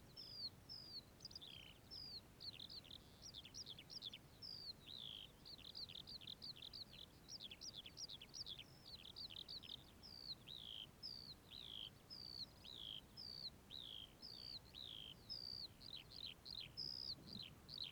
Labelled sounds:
Eurasian Skylark (Alauda arvensis)
- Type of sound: song